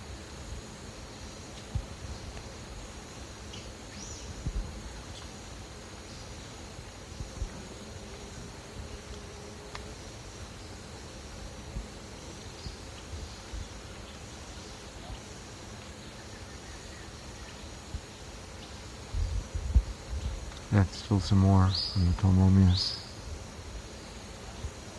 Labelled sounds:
Yellow-olive Flatbill (Tolmomyias sulphurescens)
- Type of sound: song